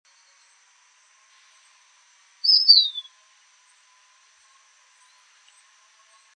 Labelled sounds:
Mississippi Kite (Ictinia mississippiensis)
- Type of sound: call
- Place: Columbia, SC, United States
- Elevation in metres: 100
- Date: 2004-07-20